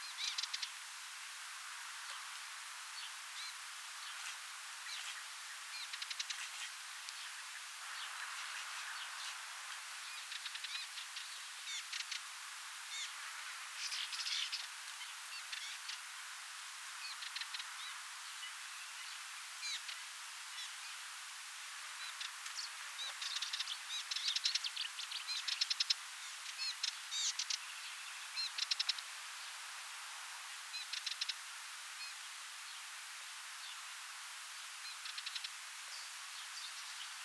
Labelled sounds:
Sardinian Warbler (Curruca melanocephala)